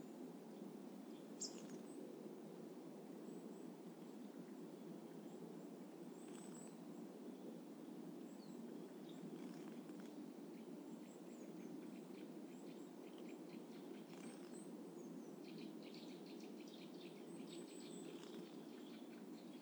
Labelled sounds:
Marsh Tit (Poecile palustris)
- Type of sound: call